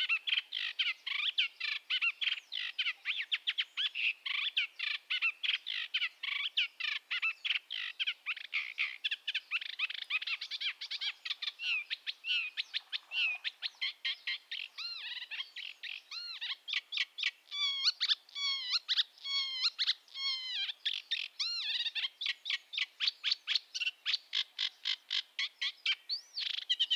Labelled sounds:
Eurasian Reed Warbler (Acrocephalus scirpaceus)
- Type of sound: song